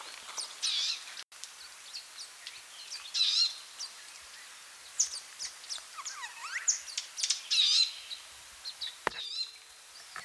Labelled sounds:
Palestine Sunbird (Cinnyris osea)